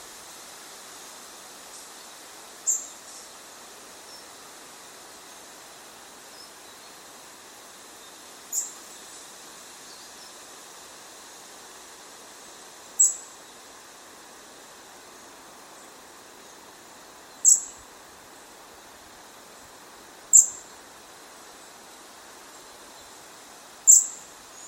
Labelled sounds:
Spotted Flycatcher (Muscicapa striata)
- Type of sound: call
- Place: Estuário do Âncora, Caminha, Viana do Castelo, Portugal
- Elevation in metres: 0
- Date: 2020-09-27 13:51